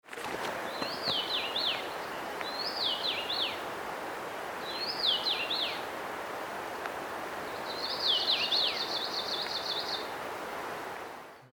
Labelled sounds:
Common Rosefinch (Carpodacus erythrinus)
- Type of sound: song
- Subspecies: grebnitskii
- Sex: male
- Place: Esso, Bystrinsky District, Kamchatka Krai, Russian Federation
- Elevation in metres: 480
- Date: 2019-06-22 06:00